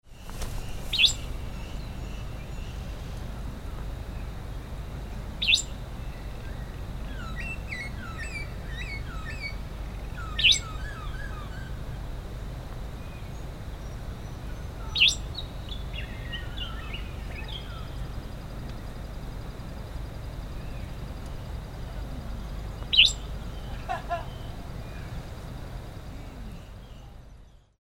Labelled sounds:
Papuan Grassbird (Cincloramphus macrurus)
- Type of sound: call
- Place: Baia River headwaters, Southern Highlands Province, Papua New Guinea
- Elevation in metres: 1370
- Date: 2008-02-09 7:00